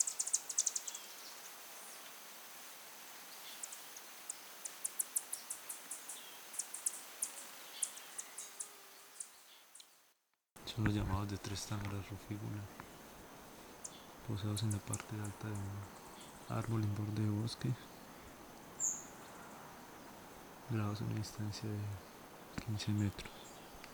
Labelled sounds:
Rufous-throated Tanager (Ixothraupis rufigula)
- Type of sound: call